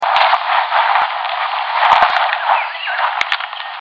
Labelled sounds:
African Hill Babbler (Sylvia abyssinica)
- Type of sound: song
- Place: Gwassi Hills, Kenya
- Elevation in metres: 2200
- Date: 2015-10-28 11:15
- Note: Poor recording with lots of low noise, uploaded primarily for documentary purposes. Short version of the song